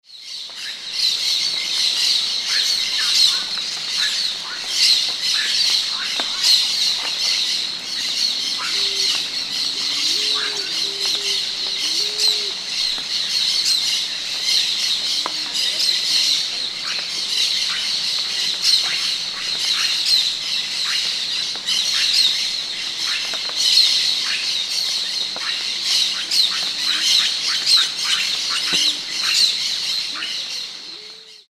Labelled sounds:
Plain Parakeet (Brotogeris tirica)
- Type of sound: canto
- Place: RPPN Serra Bonita, Camacan-BA, Bahia, Brazil
- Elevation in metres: 900
- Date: 2017-06-26 09:05